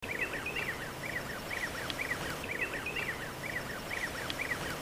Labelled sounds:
Stone Partridge (Ptilopachus petrosus)
- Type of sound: call
- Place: Kavirondo Escarpment, Kenya
- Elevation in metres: 1280
- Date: 2012-02-18 18:00
- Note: Automated recording of calls thought to be from this species (id. supported by Dowsett and Dowsett-Lemaire). Represents new site in Kenya and most southerly location worldwide. Visual observations of these birds are much needed